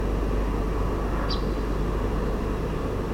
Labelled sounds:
White Wagtail (Motacilla alba)
- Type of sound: nocturnal flight call
- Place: Plaça Vila VNG - Catalunya, Spain
- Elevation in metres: 20
- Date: 2021-10-25 02:45